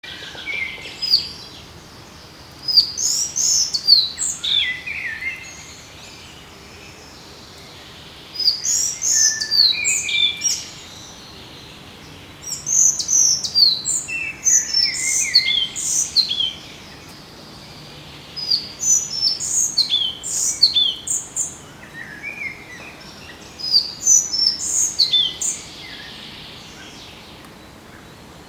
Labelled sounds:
Collared Flycatcher (Ficedula albicollis)
- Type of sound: song
- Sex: male
- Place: Cheboksary, gorod Cheboksary, Chuvashia, Russian Federation
- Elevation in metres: 150
- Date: 2015-05-31 10:00